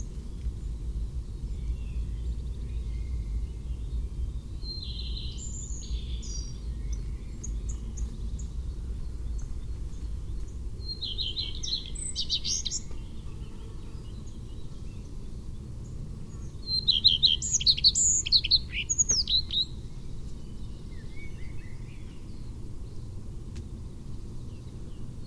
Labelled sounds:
Common Redstart (Phoenicurus phoenicurus)